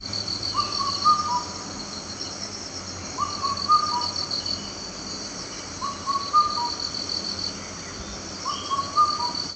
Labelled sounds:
Indian Cuckoo (Cuculus micropterus)
- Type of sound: song
- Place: Mumbai, Mumbai Suburban, Maharashtra, India
- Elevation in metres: 200
- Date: 2016-05-15 17:00